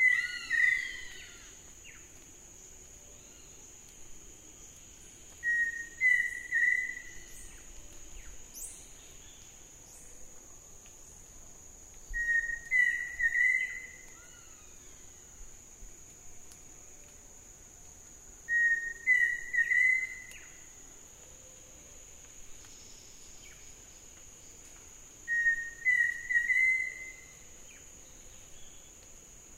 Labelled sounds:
Pheasant Cuckoo (Dromococcyx phasianellus)
- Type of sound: song